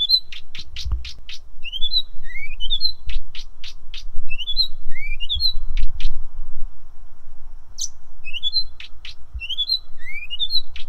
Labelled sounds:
Blyth's Reed Warbler (Acrocephalus dumetorum)